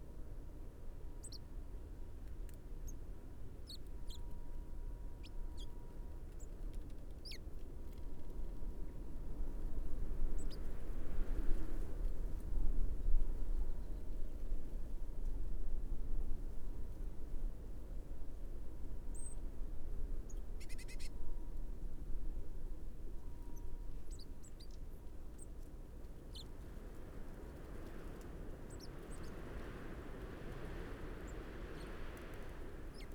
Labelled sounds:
Eurasian Blue Tit (Cyanistes caeruleus)
- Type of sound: call